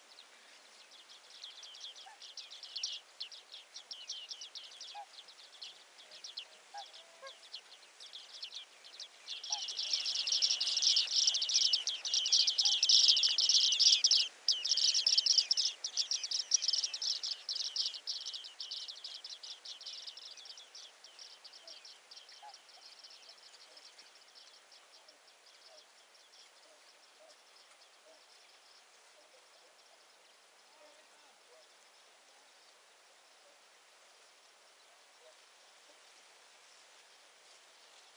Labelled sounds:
Bearded Reedling (Panurus biarmicus)
- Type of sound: flight call